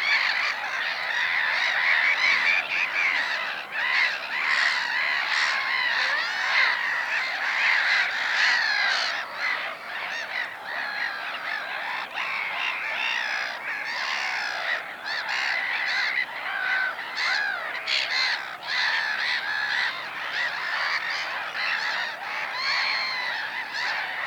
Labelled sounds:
Gull at